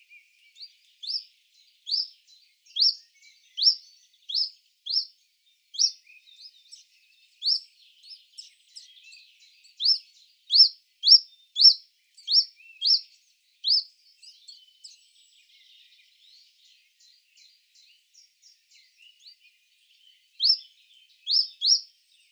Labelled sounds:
Common Chiffchaff (Phylloscopus collybita)
- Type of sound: call
- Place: Château de Bully (near Feuguerolles-Bully), Calvados, Normandie, France
- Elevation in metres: 50
- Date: 2024-04-10 09:21